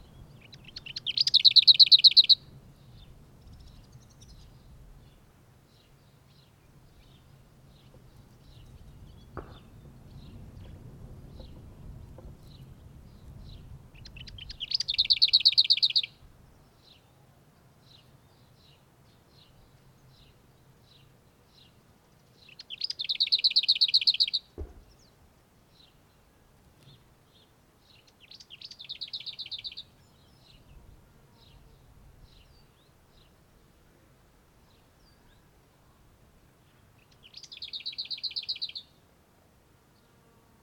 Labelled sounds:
Lesser Whitethroat (Curruca curruca)
- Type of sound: song
- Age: adult
- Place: Gmina Krzemieniewo (near Bojanice), leszczyński, Wielkopolskie, Poland
- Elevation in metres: 100
- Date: 2022-05-02 10:22
- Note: Small old orchard in the village. Left recorder Zoom H1n. No edit